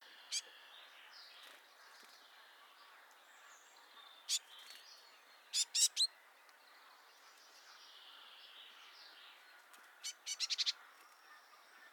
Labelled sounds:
Great Tit (Parus major)
- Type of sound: call
- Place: Rudö, Västerås, Sweden
- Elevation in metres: 10
- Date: 2015-05-03 05:16
- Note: Different calls from a bird in a tree at the edge of the forest